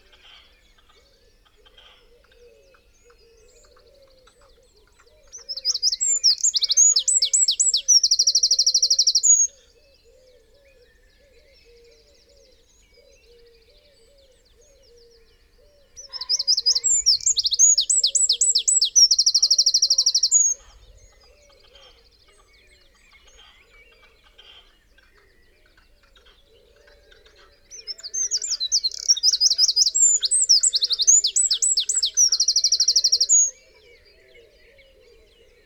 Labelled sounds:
Eurasian Wren (Troglodytes troglodytes)